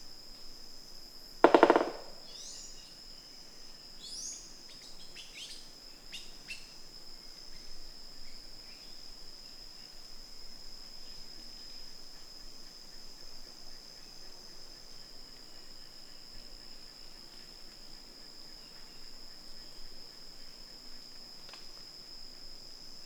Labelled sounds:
Crimson-crested Woodpecker (Campephilus melanoleucos)
- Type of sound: drumming
- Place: Bosque de los Carpinteros - San Jorge/Morelia, Caquetá, Colombia
- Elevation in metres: 260
- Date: 2023-08-13 09:00